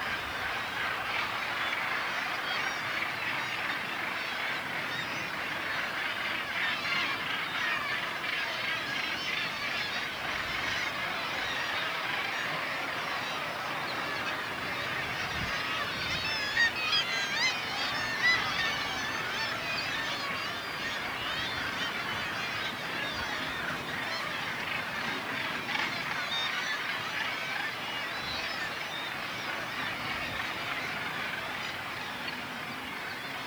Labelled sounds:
Northern Gannet (Morus bassanus)
- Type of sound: call
- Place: Bempton Cliffs, Flamborough Head, Northumberland, United Kingdom
- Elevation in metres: 40
- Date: 2022-08-23 17:40